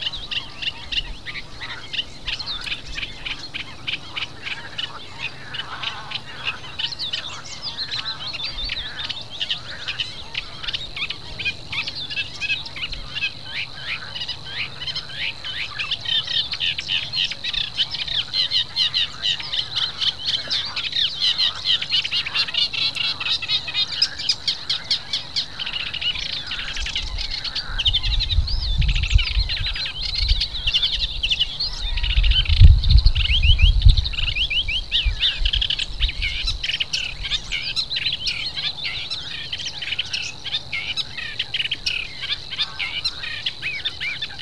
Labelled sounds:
Eurasian Reed Warbler (Acrocephalus scirpaceus)
- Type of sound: song